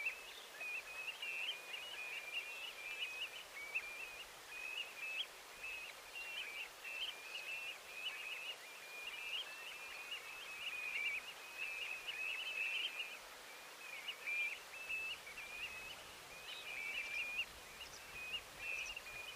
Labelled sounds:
Common Ringed Plover (Charadrius hiaticula)